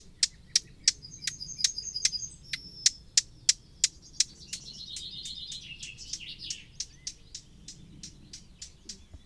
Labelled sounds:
Lesser Whitethroat (Curruca curruca)
- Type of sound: call
- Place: Ryedale District (near West Lutton), North Yorkshire, England, United Kingdom
- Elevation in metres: 100
- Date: 2016-06-13 07:38